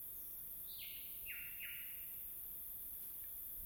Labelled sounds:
Buff-breasted Wren (Cantorchilus leucotis)
- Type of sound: call
- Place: Vereda Los Naranjos, Santa Marta, Magdalena, Colombia
- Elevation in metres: 20
- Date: 2017-10-01 05:30
- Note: help with ID please